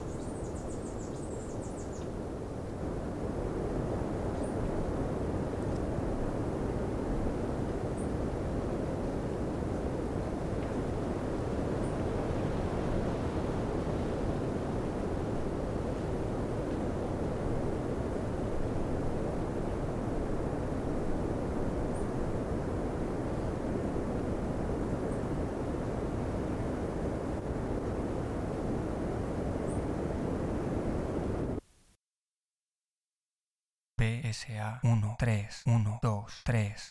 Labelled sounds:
Tyrian Metaltail (Metallura tyrianthina)
- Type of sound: song
- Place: SFF Iguaque, Chiquiza, Boyacá, Colombia
- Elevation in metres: 2700
- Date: 2002-07-28